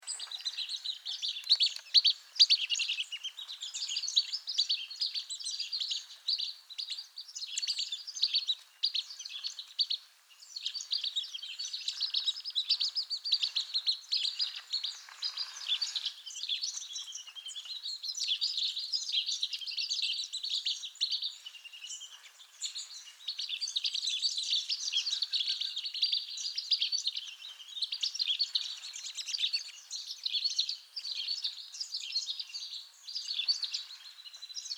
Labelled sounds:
Pygmy Nuthatch (Sitta pygmaea)
- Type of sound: call
- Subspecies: melanotis
- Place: Barfoot Park, Chiricahua Mountains, Cochise County, Arizona, United States
- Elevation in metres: 2500
- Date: 2020-08-09 07:41
- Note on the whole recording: calls from a couple at a time out of about five total